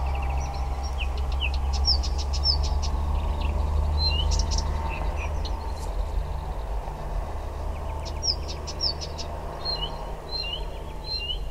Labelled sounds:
Blyth's Reed Warbler (Acrocephalus dumetorum)